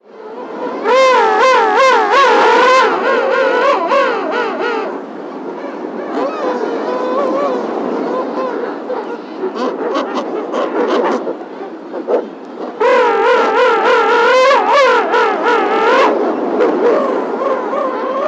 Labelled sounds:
King Penguin (Aptenodytes patagonicus)
- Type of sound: call
- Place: Sandy Bay, Macquarie Island, Australia
- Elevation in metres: 2
- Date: 2017-11-19 17:25